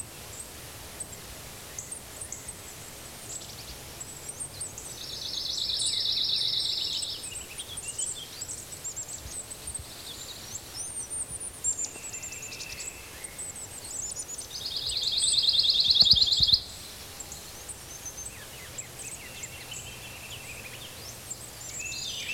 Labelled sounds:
Pine Warbler (Setophaga pinus)
- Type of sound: song